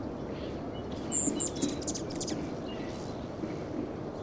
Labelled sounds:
Allen's Hummingbird (Selasphorus sasin)
- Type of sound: call, 'zee-chuppity' call
- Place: United States Upper Newport Bay, Orange County, California, United States
- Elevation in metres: 5
- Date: 2008-01-07 10:00